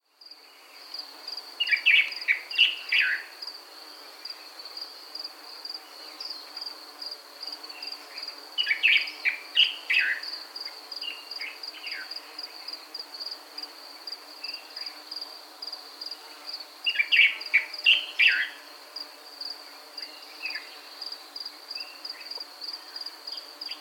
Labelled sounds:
White-spectacled Bulbul (Pycnonotus xanthopygos)
- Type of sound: song
- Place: Ayn Hamran, Dhofar Governorate, Oman
- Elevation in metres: 110
- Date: 2017-11-25 06:25